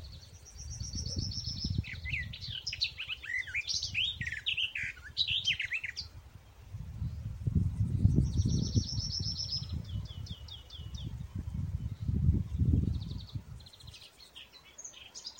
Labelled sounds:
Garden Warbler (Sylvia borin)
- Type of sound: song